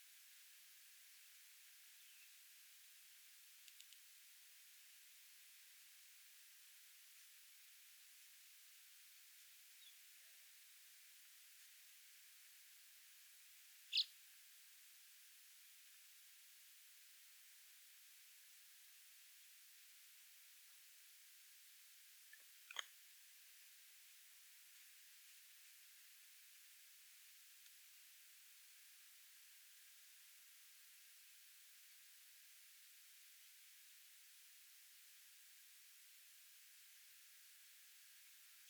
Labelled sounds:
Mangrove Swallow (Tachycineta albilinea)
- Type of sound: call
- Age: adult
- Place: Topolobampo, Ahome, Sinaloa, Mexico
- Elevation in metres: 40
- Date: 2020-03-25 08:00